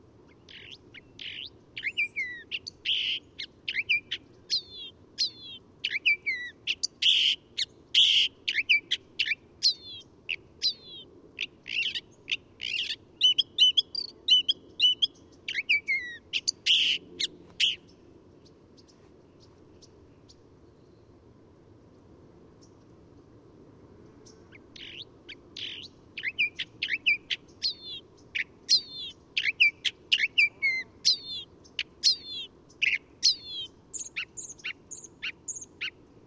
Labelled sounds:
California Thrasher (Toxostoma redivivum)
- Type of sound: song
- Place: Santiago Oaks Regional Park, Orange County, California, United States
- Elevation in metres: 100
- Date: 2008-01-04 08:00
- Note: Response to playback of own song